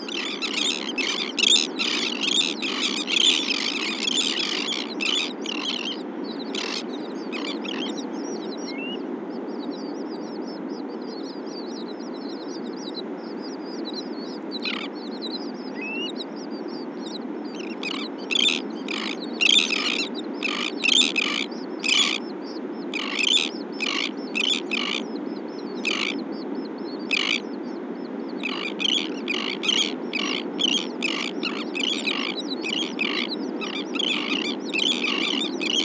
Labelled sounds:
Elegant Tern (Thalasseus elegans)